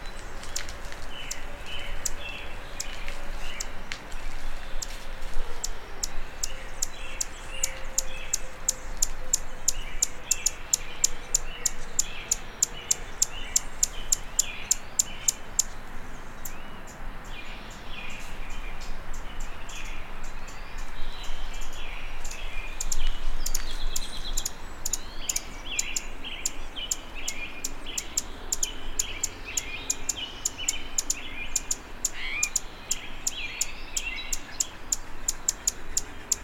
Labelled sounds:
Anna's Hummingbird (Calypte anna)
- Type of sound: adult female Recorded on a Marantz PMD661 recorder using a Sennheiser ME66 microphone. playback-used:no